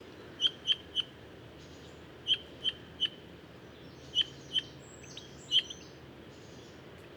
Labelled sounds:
Eurasian Bullfinch (Pyrrhula pyrrhula)
- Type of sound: call
- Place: Redhouse, North Yorkshire, England, United Kingdom
- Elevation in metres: 10
- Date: 2020-10-11 11:00
- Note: call while feeding